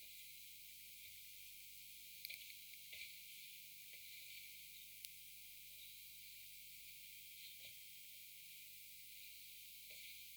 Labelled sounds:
Cyprian Plump Bush-cricket (Isophya mavromoustakisi)
- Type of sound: calling song